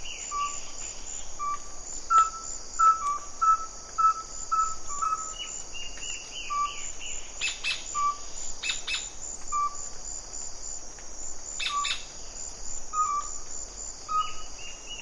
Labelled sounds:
Rusty-belted Tapaculo (Liosceles thoracicus)